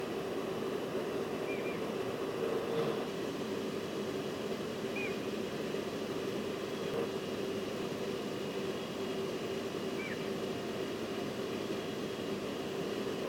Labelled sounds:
Common Ringed Plover (Charadrius hiaticula)
- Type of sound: nocturnal flight call
- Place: Plaça Vila VNG - Catalunya, Spain
- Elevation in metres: 20
- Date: 2021-07-21 04:05